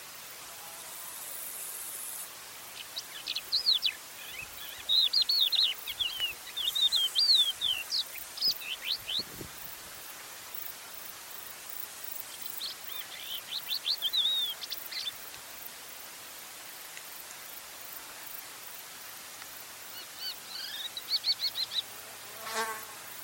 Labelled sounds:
Thekla's Lark (Galerida theklae)
- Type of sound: song